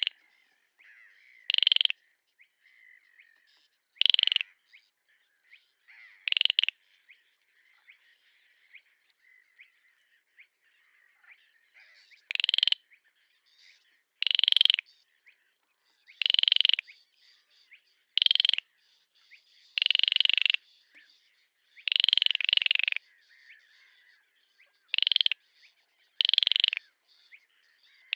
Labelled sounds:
Baillon's Crake (Zapornia pusilla)
- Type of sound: song